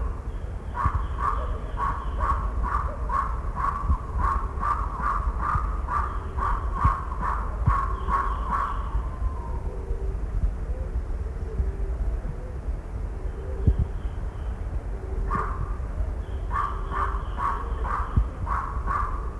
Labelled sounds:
Talaud Bush-hen (Amaurornis magnirostris)
- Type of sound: call